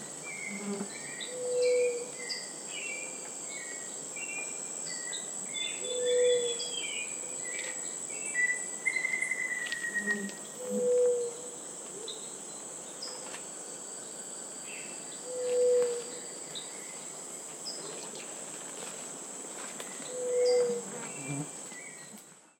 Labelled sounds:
Grey-fronted Dove (Leptotila rufaxilla)
- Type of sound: song